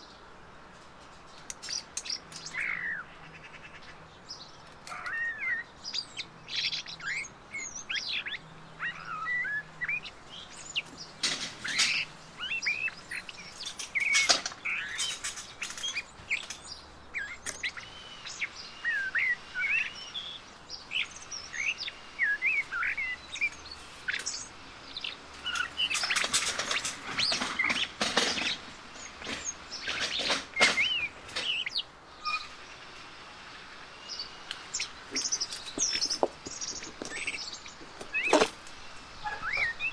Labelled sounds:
Common Blackbird (Turdus merula)
- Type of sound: subsong